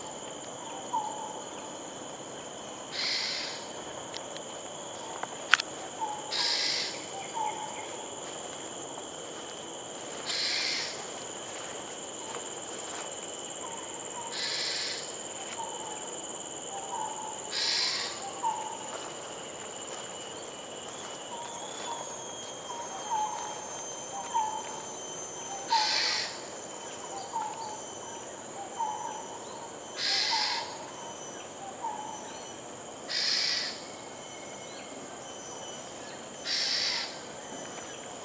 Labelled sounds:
Greater Racket-tailed Drongo (Dicrurus paradiseus)